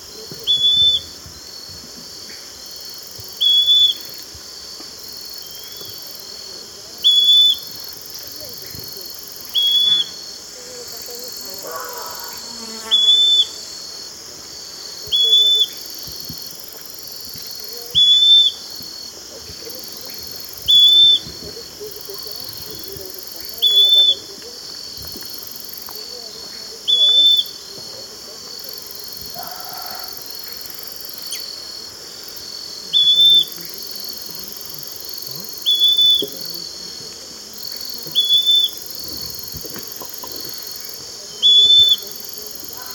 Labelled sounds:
Western Wood Pewee (Contopus sordidulus)
- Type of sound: call